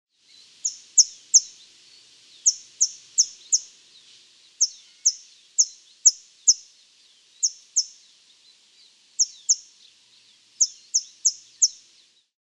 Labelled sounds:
Temminck's Sunbird (Aethopyga temminckii)
- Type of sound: song
- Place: Mount Kinabalu lower slopes, Sabah, Borneo, Malaysia
- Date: 2017-02-04 13:00